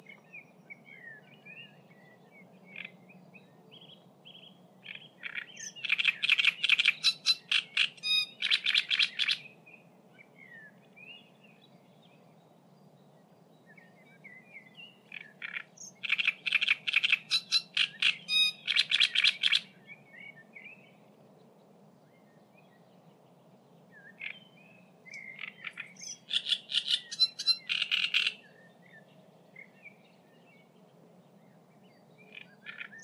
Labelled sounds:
Great Reed Warbler (Acrocephalus arundinaceus)
- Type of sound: song
- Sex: male
- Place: Oder-Spree (near Spreenhagen), Brandenburg, Germany
- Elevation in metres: 40
- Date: 2021-05-09 05:08